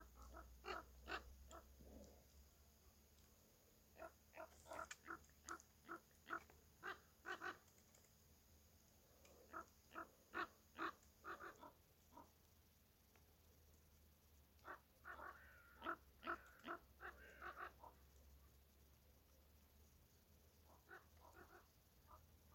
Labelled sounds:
Northern Raven (Corvus corax)
- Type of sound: flight call
- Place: San Giovanni in Fiore, Province of Cosenza, Calabria, Italy
- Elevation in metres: 1100
- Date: 2022-03-26 13:13